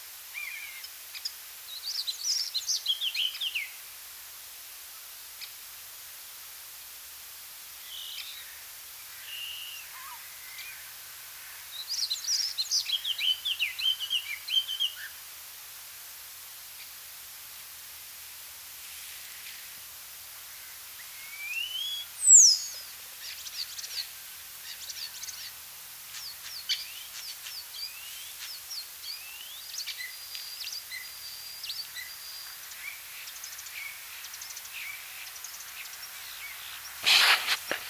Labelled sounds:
Common Starling (Sturnus vulgaris)